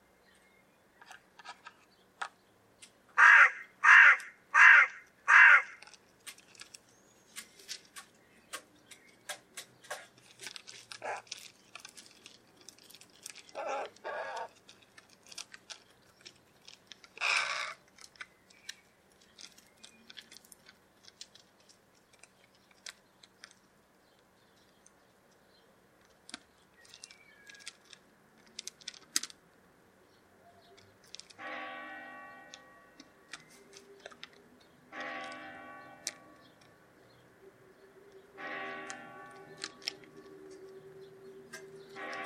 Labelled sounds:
Hooded Crow (Corvus cornix)